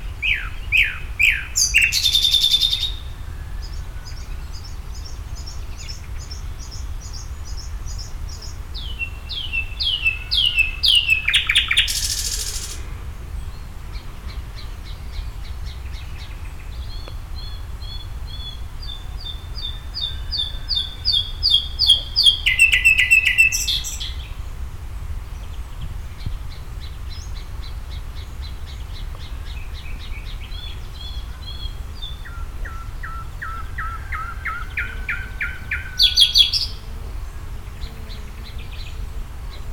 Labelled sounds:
Common Nightingale (Luscinia megarhynchos)
- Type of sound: song